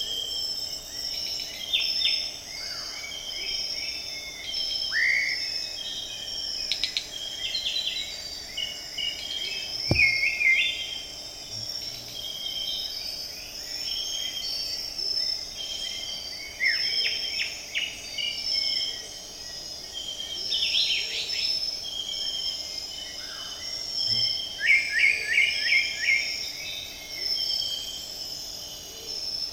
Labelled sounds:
Lawrence's Thrush (Turdus lawrencii)